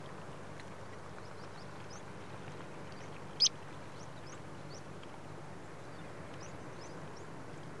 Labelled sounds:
Meadow Pipit (Anthus pratensis)
- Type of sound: flight call
- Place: Derrynafinnia, County Cork, Ireland
- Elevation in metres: 0
- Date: 2022-09-03 07:30